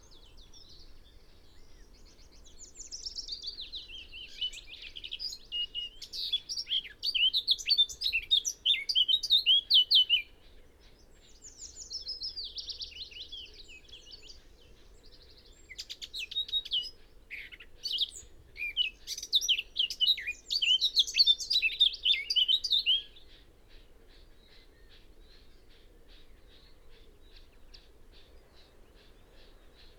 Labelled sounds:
Willow Warbler (Phylloscopus trochilus)
- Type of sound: song